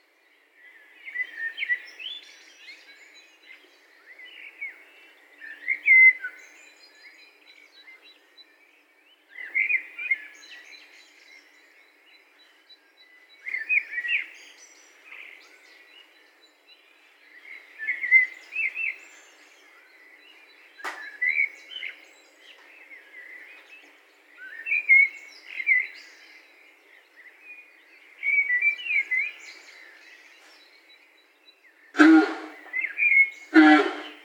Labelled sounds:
Common Blackbird (Turdus merula)
- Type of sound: song